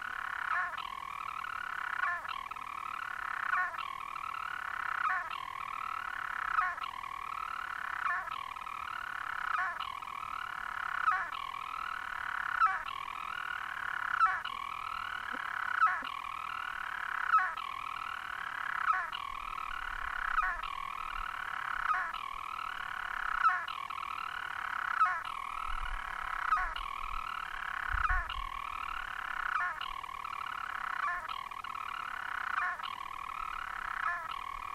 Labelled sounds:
European Storm Petrel (Hydrobates pelagicus)
- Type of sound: song